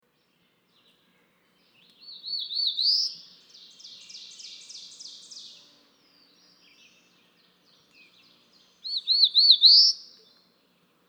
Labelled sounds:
Black-throated Blue Warbler (Setophaga caerulescens)
- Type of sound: song
- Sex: male
- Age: adult
- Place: Milford Town (near Milford), Hillsborough County, New Hampshire, United States
- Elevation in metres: 190
- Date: 2020-06-27 09:30